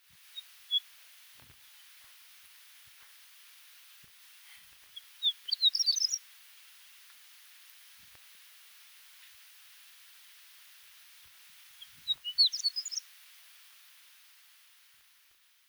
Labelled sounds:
Atlas Wheatear (Oenanthe seebohmi)
- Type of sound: song
- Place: Oukaïmeden, Marrakech-Tensift-Al Haouz, Morocco
- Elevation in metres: 2600
- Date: 2017-05-12 09:30
- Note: Now usually treated as a distinct species (Seebohm's Wheatear, O. seebohmi)